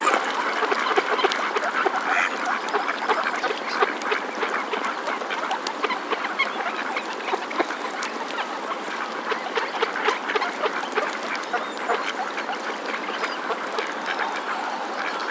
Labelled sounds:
Mallard (Anas platyrhynchos)
- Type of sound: call
- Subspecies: platyrhynchos
- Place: Schlosspark Buch, Berlin, Germany
- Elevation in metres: 60
- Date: 2013-03-24 08:28
- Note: contact calls given by a group of about 100 mallards gathered in an ice-free water hole